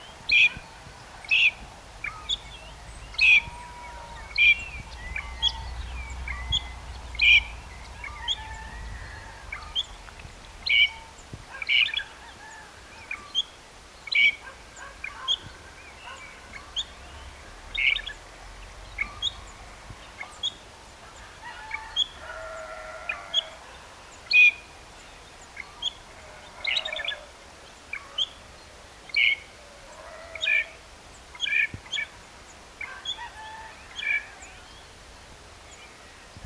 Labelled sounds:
Iberian Grey Shrike (Lanius meridionalis)
- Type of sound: call
- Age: adult
- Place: Grazalema (Río Campobuche), Spain
- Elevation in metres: 800
- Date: 2021-11-30 09:00